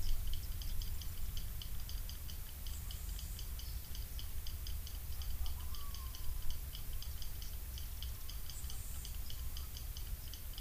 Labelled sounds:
Yellow Rail (Coturnicops noveboracensis)
- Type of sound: song